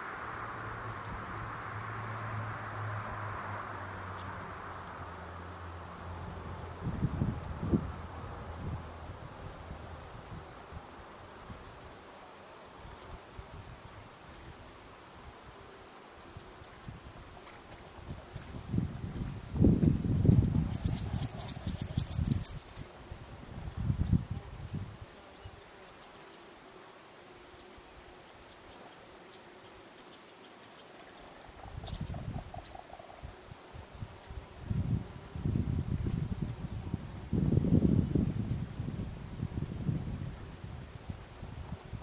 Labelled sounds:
Tit-like Dacnis (Xenodacnis parina)